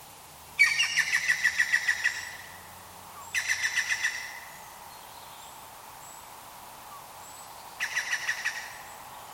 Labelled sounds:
European Green Woodpecker (Picus viridis)
- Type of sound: call
- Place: Djurönäset, Värmdö, Stockholm County, Sweden
- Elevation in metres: 20
- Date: 2014-07-21 06:00
- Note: Zoom H6 - Mixed forest